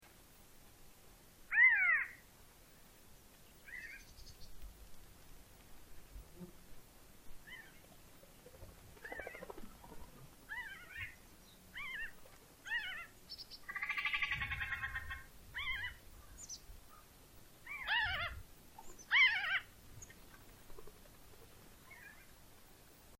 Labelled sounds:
Pinyon Jay (Gymnorhinus cyanocephalus)
- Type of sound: call, flight call
- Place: Cebolla Mesa campground, Taos county, NM, United States
- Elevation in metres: 2200
- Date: 2016-10-08 10:57
- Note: Flock of Pinyon Jays in flight, with wing fluttering, whinny, and calls